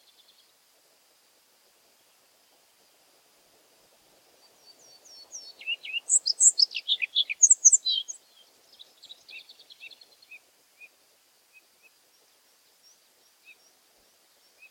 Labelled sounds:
Semicollared Flycatcher (Ficedula semitorquata)
- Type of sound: song